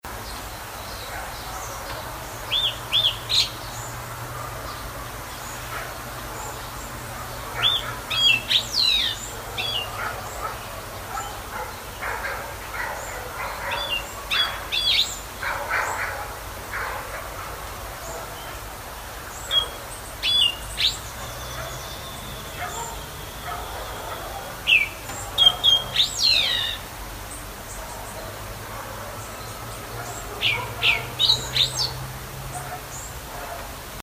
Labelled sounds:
Austral Thrush (Turdus falcklandii)
- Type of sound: song
- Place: San Carlos de Bariloche, Bariloche, Río Negro, Argentina
- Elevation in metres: 800
- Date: 2016-12-26 13:00
- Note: From about 25ft away in a conifer along a gravel road. Similar location and possibly same individual as XC368684. Amplified and 96hz high pass filter with Audacity